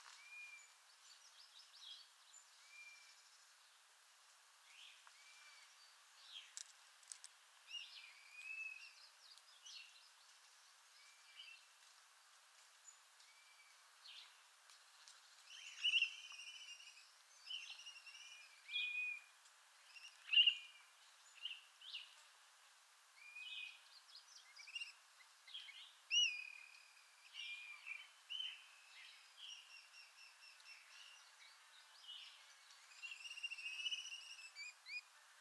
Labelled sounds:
Dusky-capped Flycatcher (Myiarchus tuberculifer)
- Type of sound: call